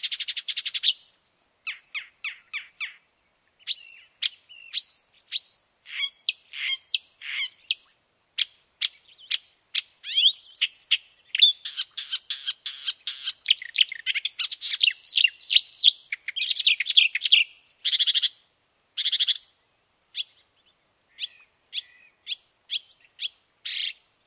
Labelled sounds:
Marsh Warbler (Acrocephalus palustris)